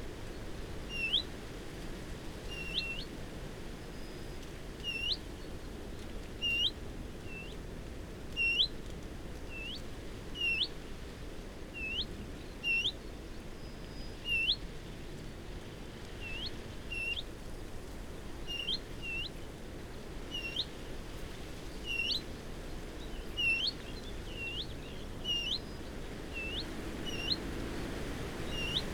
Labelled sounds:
Willow Warbler (Phylloscopus trochilus)
- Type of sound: call